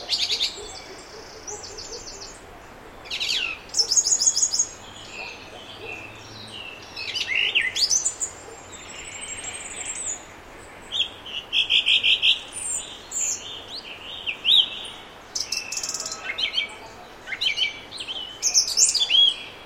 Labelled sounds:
Song Thrush (Turdus philomelos)
- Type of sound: song